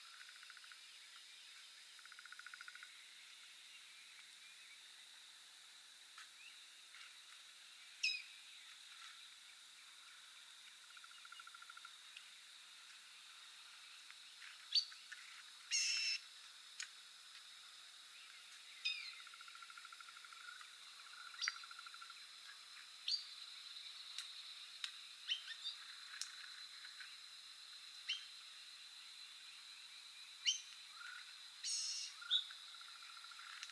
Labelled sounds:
Blue-grey Gnatcatcher (Polioptila caerulea)